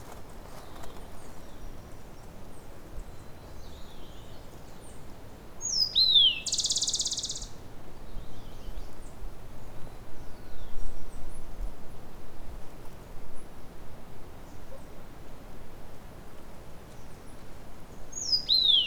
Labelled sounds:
Rufous-collared Sparrow (Zonotrichia capensis)
- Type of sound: song